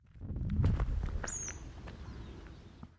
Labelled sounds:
Red-throated Pipit (Anthus cervinus)
- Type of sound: flight call
- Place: Tübingen (near Dußlingen), Tübingen, Baden-Württemberg, Germany
- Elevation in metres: 420
- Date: 2016-10-29 13:10
- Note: bird accidentally flushed from the edge of a field of ripe arvum sinapis which the bird seemed to prefer. No significant modification